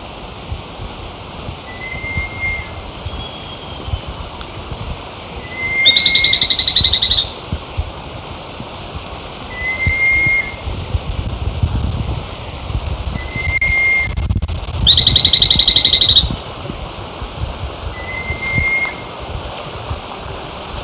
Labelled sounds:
Bicolored Antpitta (Grallaria rufocinerea)
- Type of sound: song